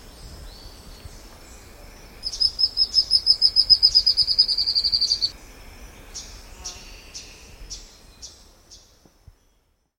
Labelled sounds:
Roraiman Antbird (Myrmelastes saturatus)
- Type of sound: song
- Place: La Escalera, Bolívar, Venezuela
- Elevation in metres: 1400
- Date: 2015-02-10 10:00